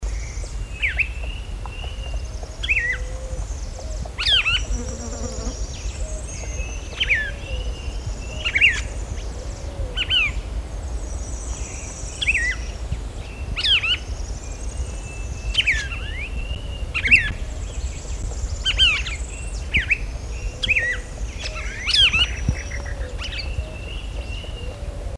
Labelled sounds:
Red-crested Cardinal (Paroaria coronata)
- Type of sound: song
- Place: Santiago del Estero: Destacamento El Guayacán, PN Copo, Argentina
- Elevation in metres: 180
- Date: 2021-11-14 18:33
- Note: One of three birds together